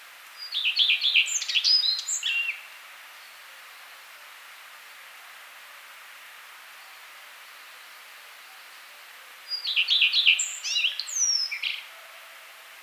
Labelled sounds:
Common Redstart (Phoenicurus phoenicurus)
- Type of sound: song